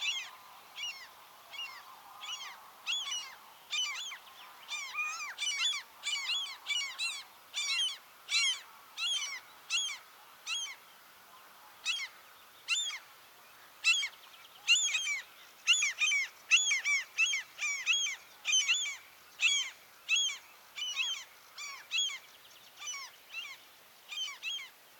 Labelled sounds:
Common Gull (Larus canus)
- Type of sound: alarm call